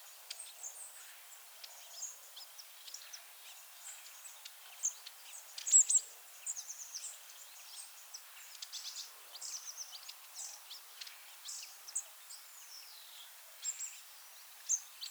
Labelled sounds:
Long-tailed Tit (Aegithalos caudatus)